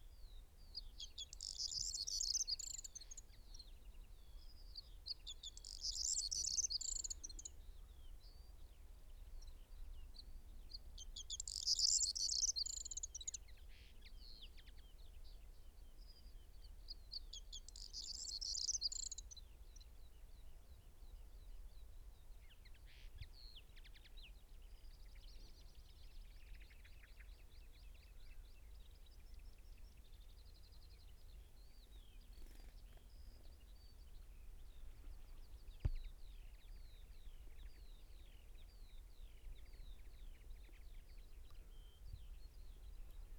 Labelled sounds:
Corn Bunting (Emberiza calandra)
- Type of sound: song